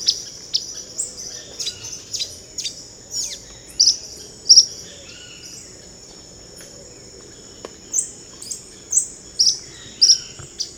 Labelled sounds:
Scaly-breasted Hummingbird (Phaeochroa cuvierii)
- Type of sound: song